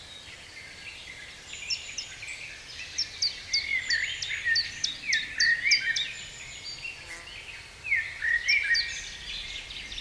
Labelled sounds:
Common Chiffchaff (Phylloscopus collybita)